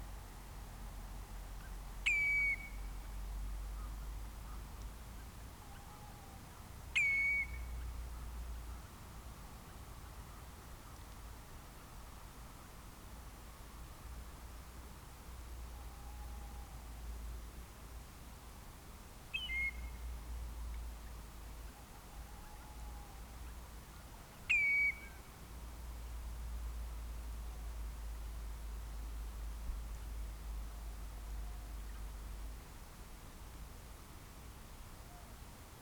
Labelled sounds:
Common Redshank (Tringa totanus)
- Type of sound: call
- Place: Dervaig, Argyll and Bute, Scotland, United Kingdom
- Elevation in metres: 0
- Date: 2015-04-15 22:03
- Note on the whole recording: Redshank calls ... not filtered ... open lavalier mics on T bar